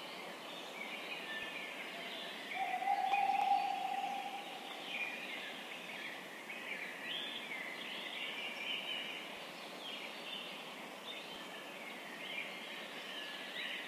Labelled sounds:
Tawny Owl (Strix aluco)
- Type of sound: song